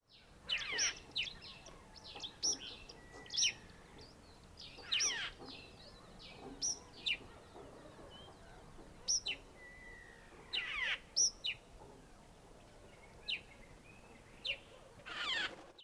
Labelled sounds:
Greater Blue-eared Starling (Lamprotornis chalybaeus)
- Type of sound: call
- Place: Mountain View Hotel, Lalibela, North Wello, Amhara, Ethiopia
- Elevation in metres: 2400
- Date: 2019-04-07 07:30
- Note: Calling from scrubby slope